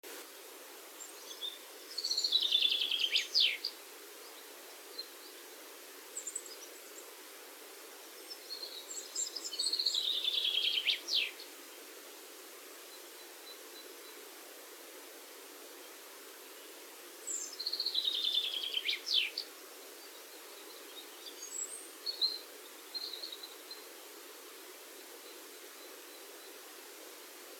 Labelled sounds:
Common Chaffinch (Fringilla coelebs)
- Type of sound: song
- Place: augsburg-siebentischwald-ehem. behringer hof, Germany
- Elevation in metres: 500
- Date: 2017-04-06 16:30
- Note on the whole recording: in mixed forest - sound was trapped ..habi:INslehe-rand